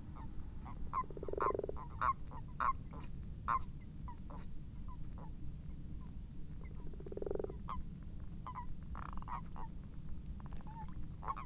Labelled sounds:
Common Toad (Bufo bufo)
- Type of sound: advertisement call